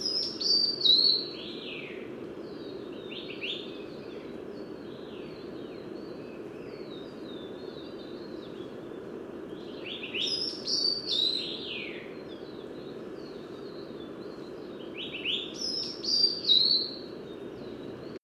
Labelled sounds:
Steere's Liocichla (Liocichla steerii)
- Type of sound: song